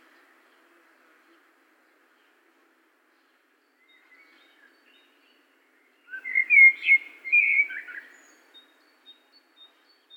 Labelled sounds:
Common Blackbird (Turdus merula)